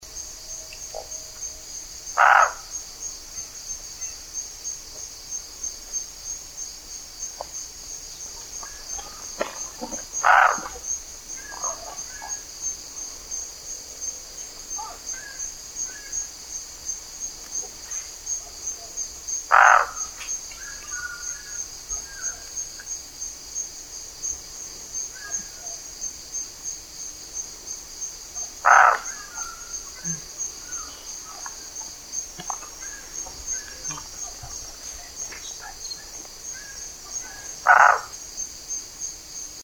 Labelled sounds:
Moluccan Scops Owl (Otus magicus)
- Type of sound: song
- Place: Flores, East of Labuanbajo, Indonesia
- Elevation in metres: 360
- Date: 2015-06-28 18:30